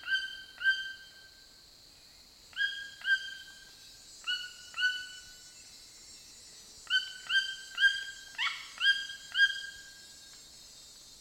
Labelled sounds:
White-throated Toucan (Ramphastos tucanus)